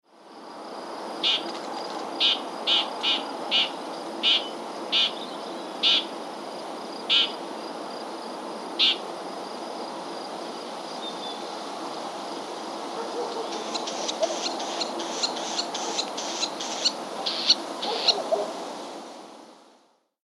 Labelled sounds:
Red-backed Shrike (Lanius collurio)
- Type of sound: alarm call, call
- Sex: male
- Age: adult
- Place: Xinzo, Brión, A Coruña, Galicia, Spain
- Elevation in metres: 100
- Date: 2022-06-25 19:30
- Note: Calls and alarm calls from a male on the top of a willow